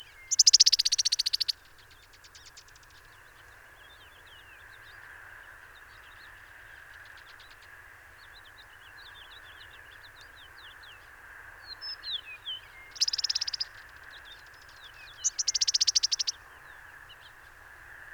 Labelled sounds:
Eastern Meadowlark (Sturnella magna)
- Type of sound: call
- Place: Parque las maravillas, Ciudad de México, Mexico
- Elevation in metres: 3000
- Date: 2018-01-20 07:30